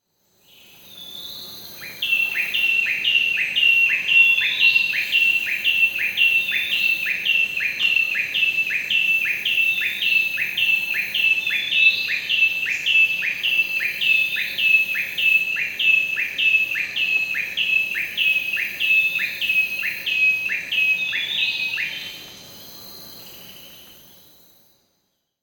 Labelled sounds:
Rufous-tailed Tailorbird (Orthotomus sericeus)
- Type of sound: song
- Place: Lower Kinabatangan River, Sabah, Borneo, Malaysia
- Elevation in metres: 10
- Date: 2012-11-14 08:30